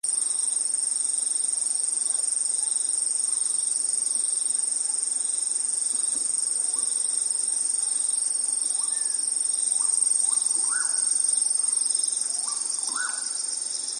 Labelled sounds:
Pauraque (Nyctidromus albicollis)
- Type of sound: song
- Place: Puerto Lopez, Rio Humea (meta), Colombia
- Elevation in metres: 100
- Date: 2010-10-12 18:25